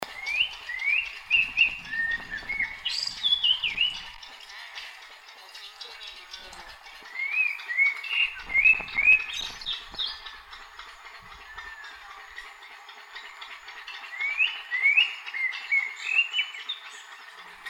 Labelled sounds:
Indian Blackbird (Turdus simillimus)
- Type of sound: song
- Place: Verna IDC, South Goa, Goa, India
- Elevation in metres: 80
- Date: 2015-07-26 11:30
- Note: Boring machine sound in background